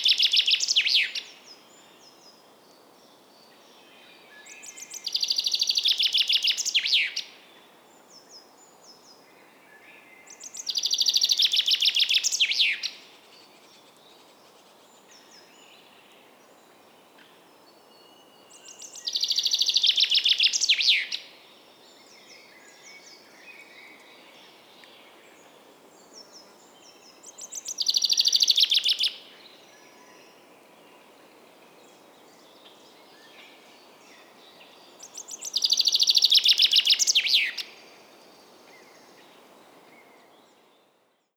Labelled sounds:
Common Chaffinch (Fringilla coelebs)
- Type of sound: song